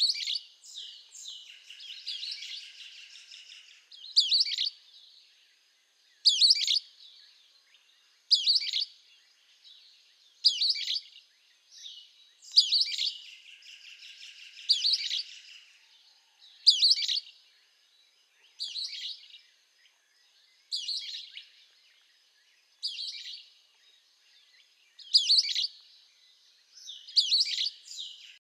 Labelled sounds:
Sulphur-bellied Flycatcher (Myiodynastes luteiventris)
- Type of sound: dawn song